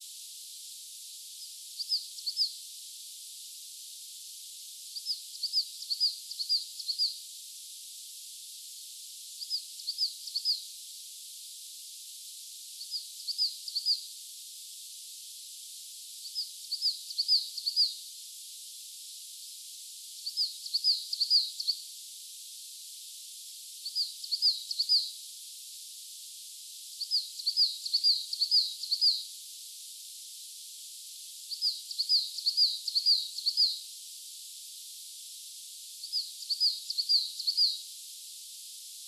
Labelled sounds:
Coal Tit (Periparus ater)
- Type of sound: song
- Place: Siebentischwald, Augsburg, Bavarian Swabia, Bavaria, Germany
- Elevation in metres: 500
- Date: 2015-02-20 08:00